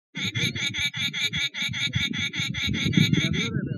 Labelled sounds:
Large Grey Babbler (Argya malcolmi)
- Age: adult
- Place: Tantoti, Ajmer, Rajasthan, India
- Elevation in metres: 380
- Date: 2022-08-20 09:24